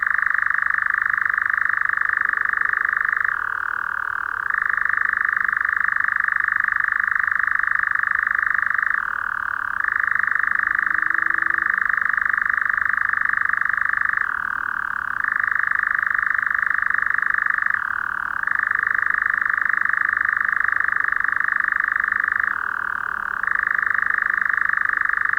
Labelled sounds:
European Nightjar (Caprimulgus europaeus)